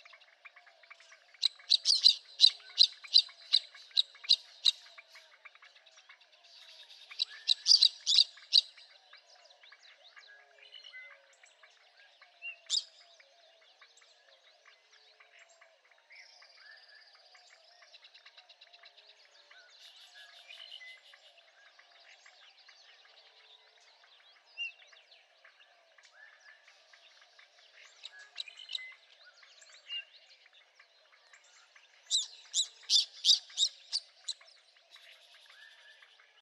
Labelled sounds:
Northern Jacana (Jacana spinosa)
- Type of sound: call